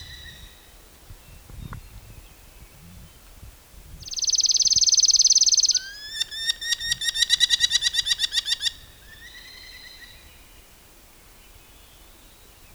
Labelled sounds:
Merlin (Falco columbarius)
- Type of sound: call